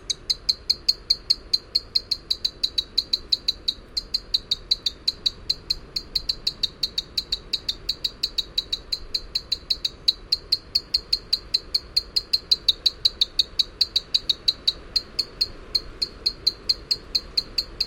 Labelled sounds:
Subdesert Brush Warbler (Nesillas lantzii)
- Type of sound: call